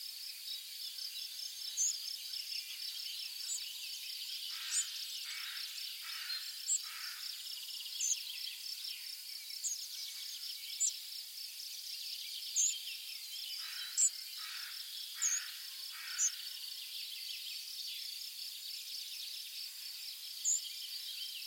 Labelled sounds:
Spotted Flycatcher (Muscicapa striata)